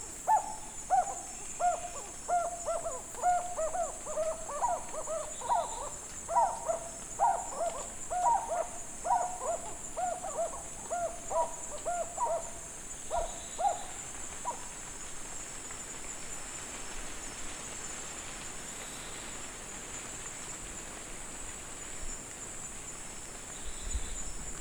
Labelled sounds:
Palau Owl (Otus podarginus)
- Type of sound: song